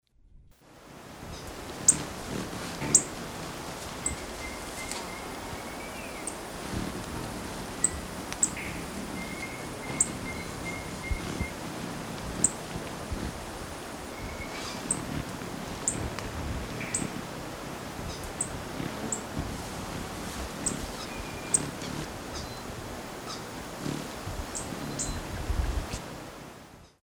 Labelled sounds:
Sword-billed Hummingbird (Ensifera ensifera)
- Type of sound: call
- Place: Loja: Cajanuma, Ecuador
- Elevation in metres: 2550